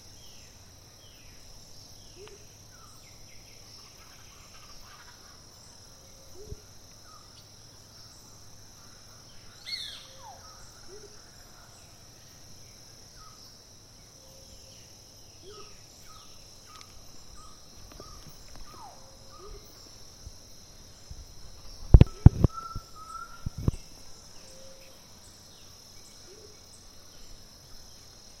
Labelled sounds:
Undulated Tinamou (Crypturellus undulatus)
- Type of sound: song